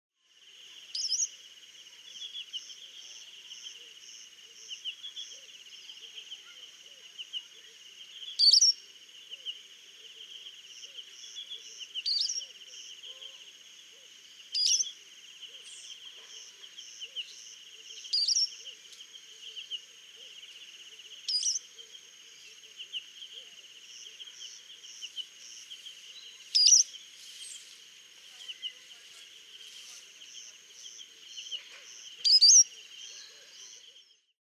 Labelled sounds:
Black-winged Lovebird (Agapornis taranta)
- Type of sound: call
- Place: Wondo Genet, Ethiopia
- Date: 2015-12-17 17:00